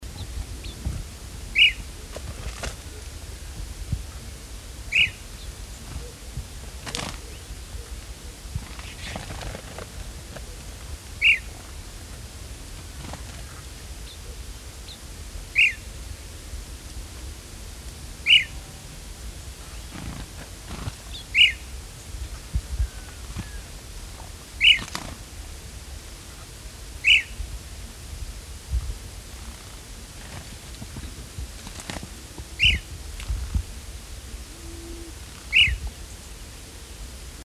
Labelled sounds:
White-crested Elaenia (Elaenia albiceps)
- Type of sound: call
- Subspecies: griseigularis
- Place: Azuay: upper Yunguilla Valley, Ecuador
- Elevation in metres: 1900
- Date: 2003-03-09 09:55